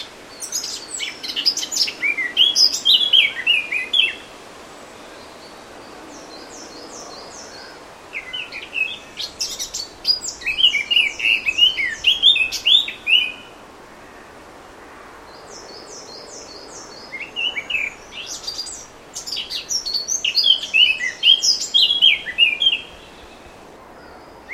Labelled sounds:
Eurasian Blackcap (Sylvia atricapilla)
- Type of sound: song